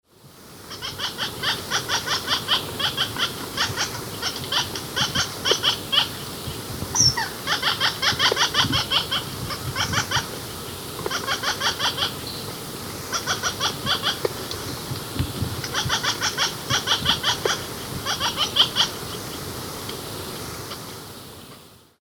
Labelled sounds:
Powerful Woodpecker (Campephilus pollens)
- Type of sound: call, female calls
- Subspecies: pollens
- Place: Pichincha: Yanacocha, Volcán Pichincha, Ecuador
- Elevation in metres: 3500
- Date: 1996-10-13 08:16